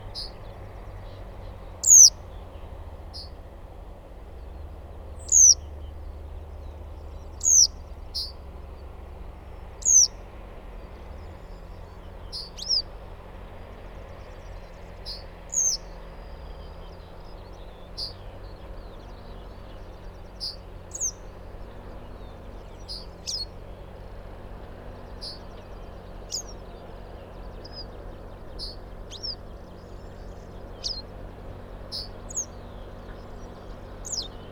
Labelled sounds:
Western Yellow Wagtail (Motacilla flava)
- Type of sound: call
- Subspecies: flavissima
- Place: Ryedale District (near Helperthorpe), North Yorkshire, England, United Kingdom
- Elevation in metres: 90
- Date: 2018-05-05 07:40